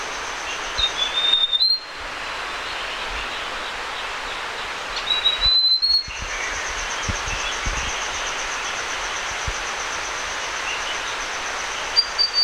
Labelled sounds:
Mountain Tailorbird (Phyllergates cucullatus)
- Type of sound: song
- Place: Ng Tung Chai, Tai Po, Hong Kong, China
- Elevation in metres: 200
- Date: 2017-03-05 08:00